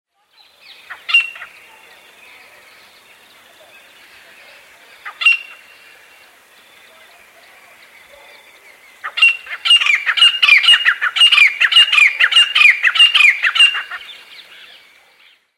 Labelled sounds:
Grey Francolin (Ortygornis pondicerianus)
- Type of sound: song
- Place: India Keoladeo National Park, Rajasthan, India
- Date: 2001-12-24